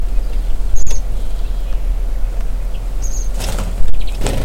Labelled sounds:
Bohemian Waxwing (Bombycilla garrulus)
- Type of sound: song
- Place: Straumsbukta, Norway
- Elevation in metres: 15
- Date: 2009-03-21